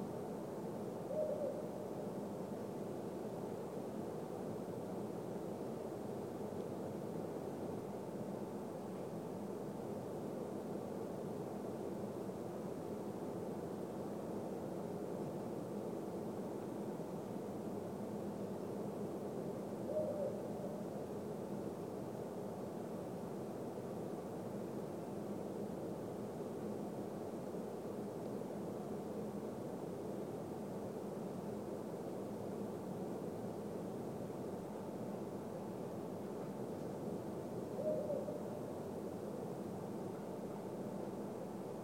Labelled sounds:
Himalayan Owl (Strix nivicolum)
- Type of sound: song